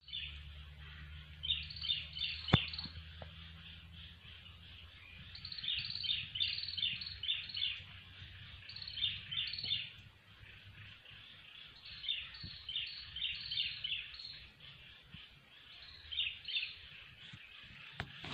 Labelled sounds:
Bar-throated Apalis (Apalis thoracica)
- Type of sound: call
- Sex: female, male
- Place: Loitokitok forest near the outward bound school, Kenya
- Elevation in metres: 1800
- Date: 2021-08-07 13:14
- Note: two call types from individuals responding to playback in riverine forest